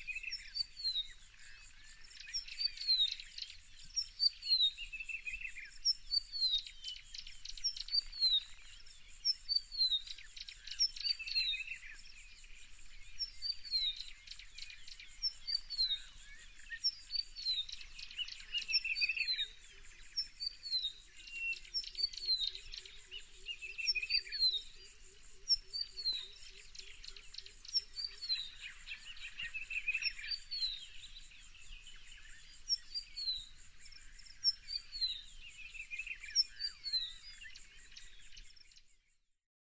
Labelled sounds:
Short-winged Cisticola (Cisticola brachypterus)
- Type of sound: song